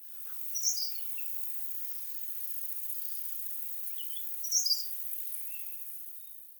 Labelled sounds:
Blyth's Leaf Warbler (Phylloscopus reguloides)
- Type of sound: call
- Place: Pha Ngern valley and viewpoint, Vang Vieng, Vientiane Province, Laos
- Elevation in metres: 500
- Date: 2023-01-10 16:15
- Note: ID based on sound recording (comments welcome); probably a different bird from XC775139 recorded 15' earlier in the same valley